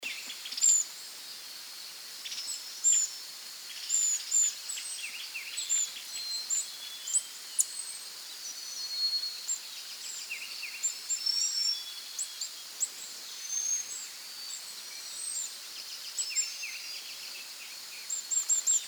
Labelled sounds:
Mindanao White-eye (Heleia goodfellowi)
- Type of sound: call
- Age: adult
- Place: New Bataan, Compostela Valley, Davao Region, Philippines
- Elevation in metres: 1200
- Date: 2020-02-15 06:25
- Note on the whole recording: Four birds foraging